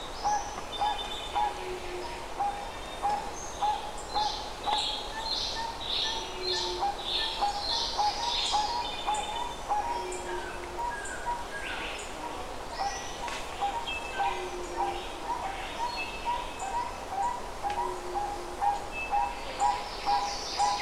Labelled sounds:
Crested Guan (Penelope purpurascens)
- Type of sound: call
- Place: Valle Nacional road, Oaxaca, Mexico
- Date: 2003-04-16 11:00
- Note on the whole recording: ID certainty 100%. (Archiv. tape 168 side B track 17 seq. A)